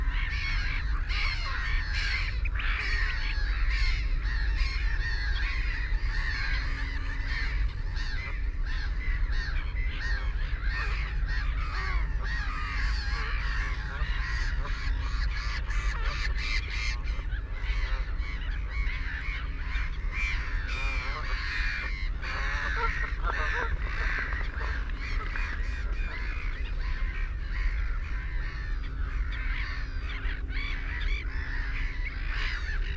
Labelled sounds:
Black-headed Gull (Chroicocephalus ridibundus)
- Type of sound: call
- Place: Suffolk Coastal District, Suffolk, England, United Kingdom
- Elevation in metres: 0
- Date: 2005-04-25 18:31